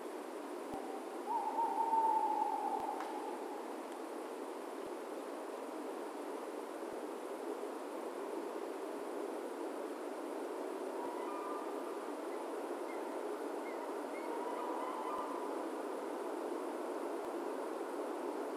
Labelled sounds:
Tawny Owl (Strix aluco)